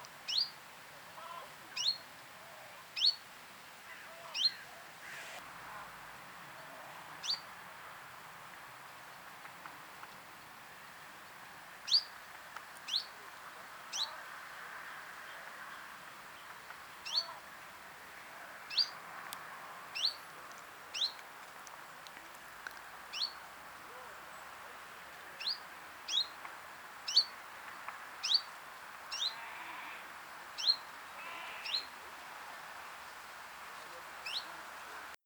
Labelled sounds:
Common Chiffchaff (Phylloscopus collybita)
- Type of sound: call